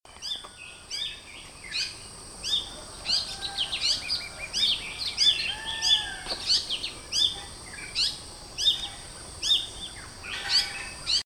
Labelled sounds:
Golden-fronted Leafbird (Chloropsis aurifrons)
- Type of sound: call
- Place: Manipal, India
- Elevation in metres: 80
- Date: 2012-10-18 08:00